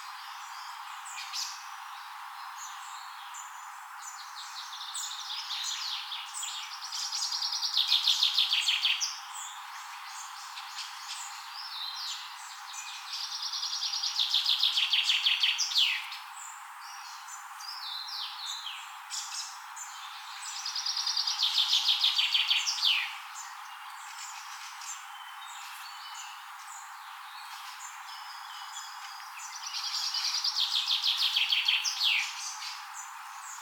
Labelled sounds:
Common Chaffinch (Fringilla coelebs)
- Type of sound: song